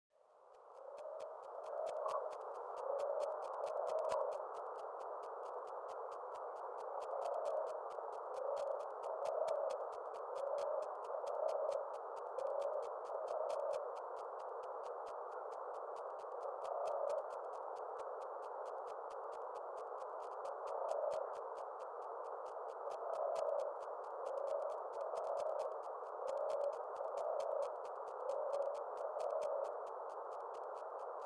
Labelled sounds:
European Turtle Dove (Streptopelia turtur)
- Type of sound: song
- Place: Dodemanskisten, Netherlands
- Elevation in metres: 0
- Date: 1987-07-03
- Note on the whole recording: Dodemanskisten, 3 juli. Erg slechte opname. from:"Zangers op Terschelling in 1987",2004, Rombout de Wijs